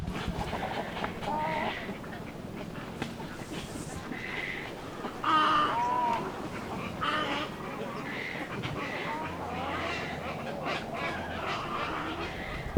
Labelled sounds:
Western Cattle Egret (Bubulcus ibis)
- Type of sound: alarm call, call
- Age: adult
- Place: Icapuí, Ceará, Brazil
- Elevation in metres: 0
- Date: 2023-02-21 06:30
- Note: Nest site